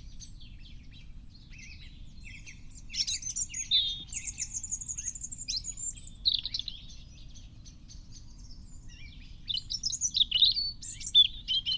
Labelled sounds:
European Robin (Erithacus rubecula)
- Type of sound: song